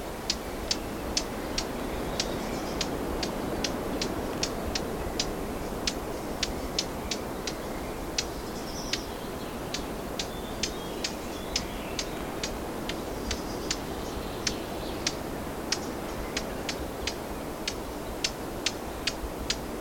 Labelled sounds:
Lesser Whitethroat (Curruca curruca)
- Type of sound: call